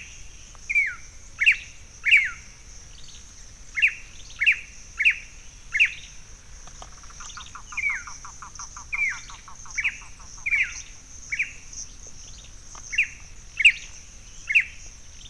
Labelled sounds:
Long-billed Wren (Cantorchilus longirostris)
- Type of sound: song